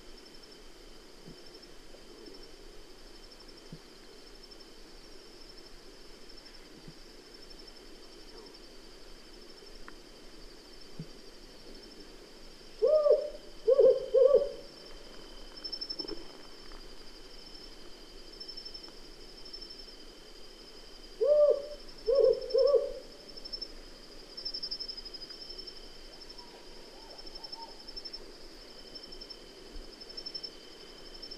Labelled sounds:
Desert Owl (Strix hadorami)